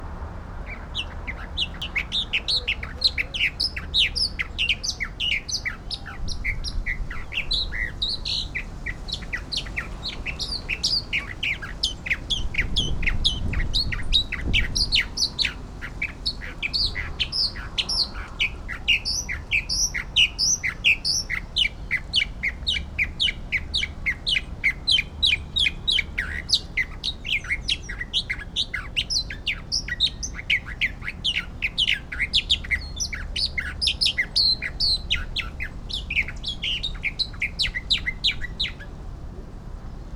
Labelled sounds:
Bahama Mockingbird (Mimus gundlachii)
- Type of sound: song
- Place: Cayo Guillermo, Ciego de Ávila, Cuba
- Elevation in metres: 10
- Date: 2018-02-25 10:30